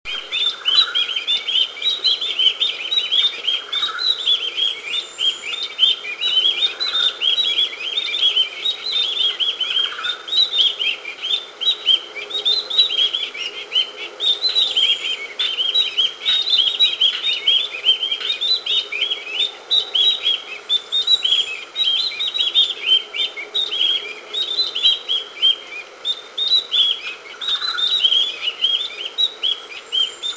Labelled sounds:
Mountain Wren-Babbler (Gypsophila crassa)
- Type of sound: song
- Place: Mt Kinabalu Summit Trail c.500m, Sabah, Borneo, Malaysia
- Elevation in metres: 2200
- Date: 2013-08-31 08:00